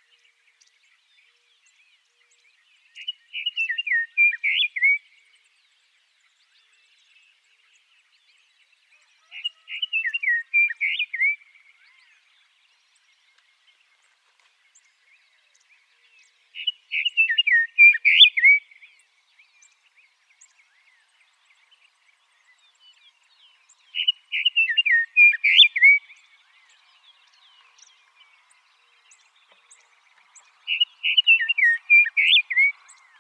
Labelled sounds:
Scott's Oriole (Icterus parisorum)
- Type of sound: dawn song